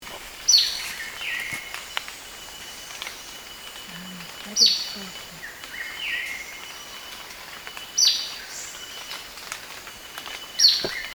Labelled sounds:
Black-faced Antbird (Myrmoborus myotherinus)
- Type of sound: call
- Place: Serra Nova, Cristalino Jungle Lodge, Mato Grosso, Brazil
- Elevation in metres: 340
- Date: 2018-10-10 07:30